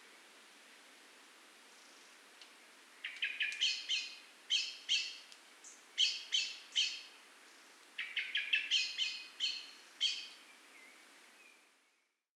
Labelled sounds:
Common Blackbird (Turdus merula)
- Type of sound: call